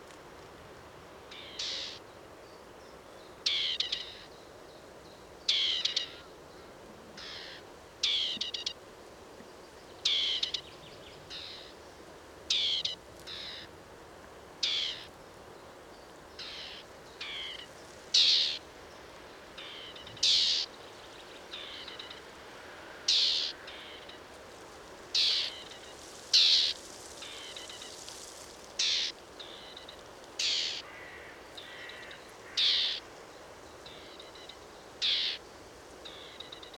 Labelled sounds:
Dartford Warbler (Curruca undata)
- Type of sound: call